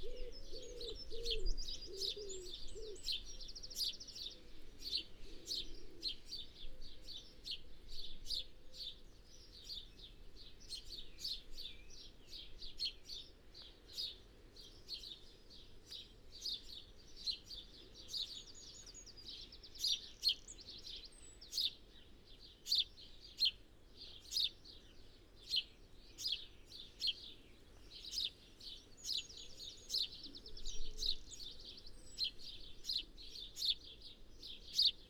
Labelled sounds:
House Sparrow (Passer domesticus)
- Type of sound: song